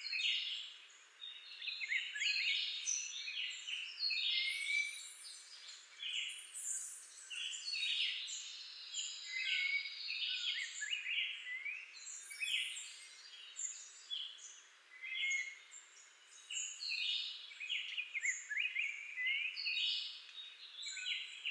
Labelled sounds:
Ruddy-capped Nightingale-Thrush (Catharus frantzii)
- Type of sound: call